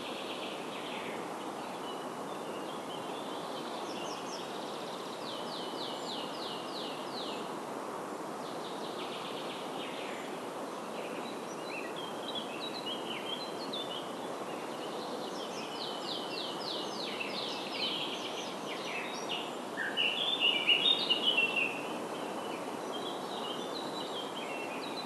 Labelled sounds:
Song Thrush (Turdus philomelos)
- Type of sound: song